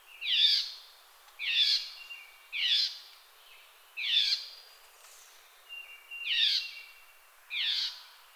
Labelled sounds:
Red-eyed Vireo (Vireo olivaceus)
- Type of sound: call
- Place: Sewanee, Franklin County, Tennessee, United States
- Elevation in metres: 580
- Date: 2007-06-06 06:58
- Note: Burry, nasal whining. Bird not seen